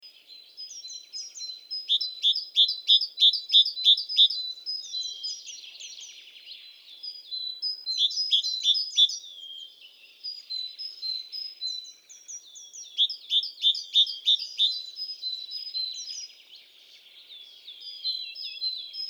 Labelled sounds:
Great Tit (Parus major)
- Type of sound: song
- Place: Helgøya, Ringsaker, Hedmark, Norway
- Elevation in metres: 280
- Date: 2022-04-18 09:46